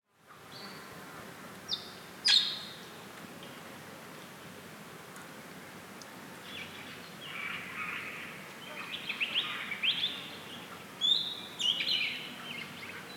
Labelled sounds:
Red-rumped Parrot (Psephotus haematonotus)
- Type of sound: call
- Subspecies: haematonotus
- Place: The Pilliga, New South Wales, Australia
- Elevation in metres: 320
- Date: 2020-06-27 09:00